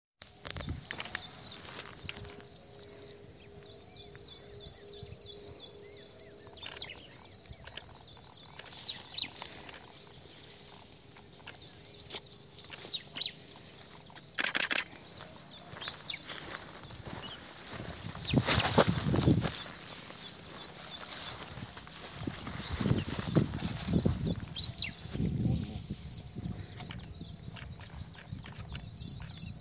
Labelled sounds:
Bristled Grassbird (Schoenicola striatus)
- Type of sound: song
- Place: Lucknow, Lucknow, Uttar Pradesh, India
- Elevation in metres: 120
- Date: 2015-07-08 07:18